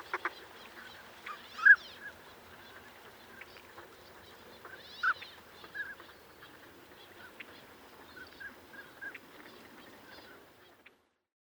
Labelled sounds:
Northern Pintail (Anas acuta)
- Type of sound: call